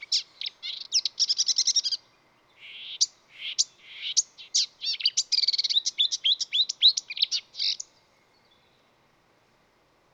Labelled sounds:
Marsh Warbler (Acrocephalus palustris)
- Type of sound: song